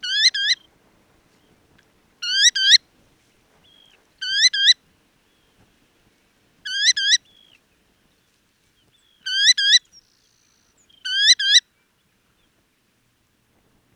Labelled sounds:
Stilt Sandpiper (Calidris himantopus)
- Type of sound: call